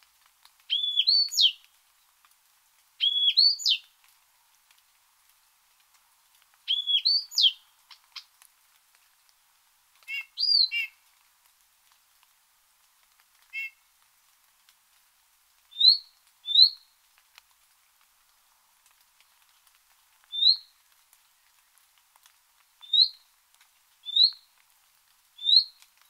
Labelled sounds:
Blyth's Reed Warbler (Acrocephalus dumetorum)